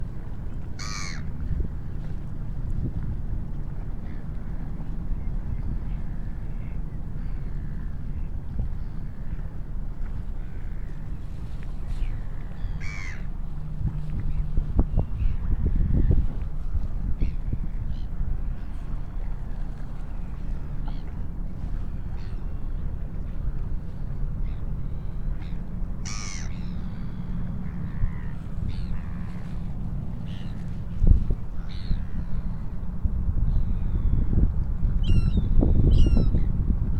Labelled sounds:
Silver Gull (Chroicocephalus novaehollandiae)
- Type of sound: call
- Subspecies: scopulinus
- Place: Picton, Marlborough District, Marlborough, New Zealand
- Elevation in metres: 0
- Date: 2015-09-04 12:00
- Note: Red-billed gull calling at the harbor